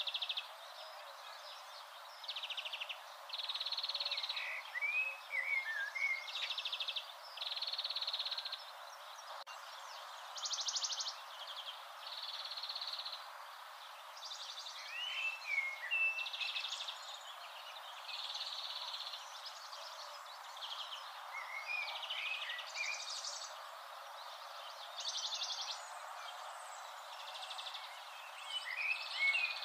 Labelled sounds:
Western Bonelli's Warbler (Phylloscopus bonelli)